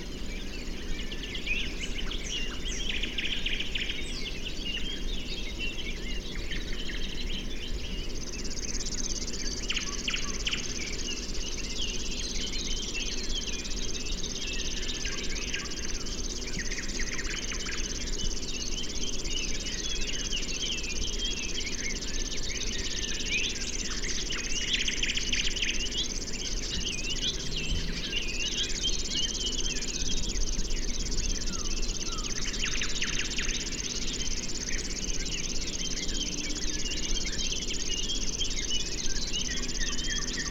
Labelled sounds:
River Warbler (Locustella fluviatilis)
- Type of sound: song